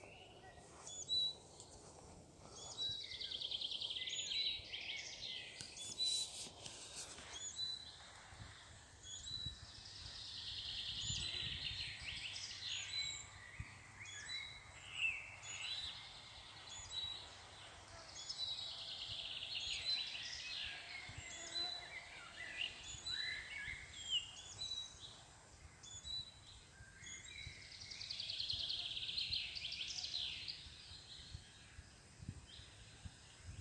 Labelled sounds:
Eurasian Siskin (Spinus spinus)